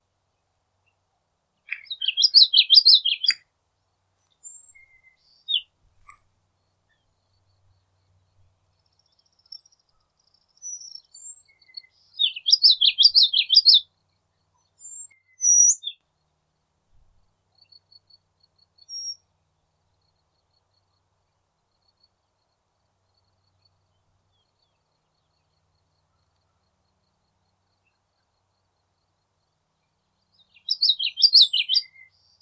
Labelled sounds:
Common Yellowthroat (Geothlypis trichas)
- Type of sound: song
- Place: COSA, Bishop, Inyo County, California, United States
- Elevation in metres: 1300
- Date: 2019-05-01 09:00